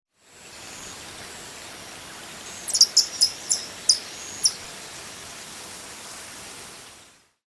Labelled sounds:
White-rumped Sandpiper (Calidris fuscicollis)
- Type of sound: flight call
- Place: Black Point Wildlife Drive, Merritt Island NWR, Florida, United States
- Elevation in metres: 0
- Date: 2016-05-10 08:45
- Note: flying away from shorebird flock